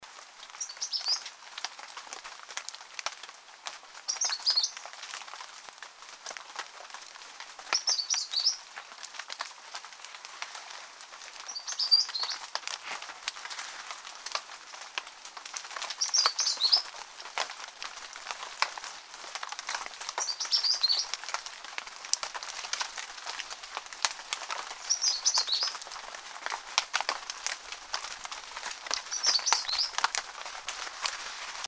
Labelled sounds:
Kolombangara Leaf Warbler (Phylloscopus amoenus)
- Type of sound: song
- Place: Camp Professor, Kolombangara New Georgia Group, Western Province, Solomon Islands
- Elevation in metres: 1200
- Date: 2015-09-06 11:11